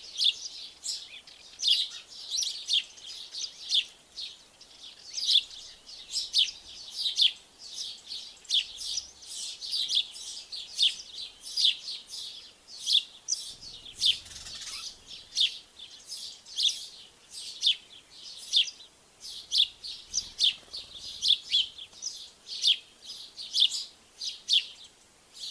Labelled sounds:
House Sparrow (Passer domesticus)